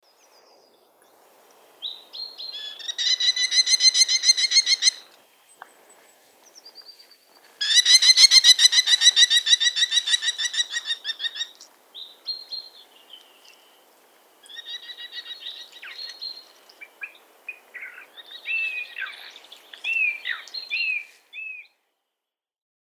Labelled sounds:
Merlin (Falco columbarius)
- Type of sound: alarm call, flight call
- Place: Høsbjør, Ringsaker, County of Hedmark, Norway
- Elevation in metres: 150
- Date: 2017-04-20 17:45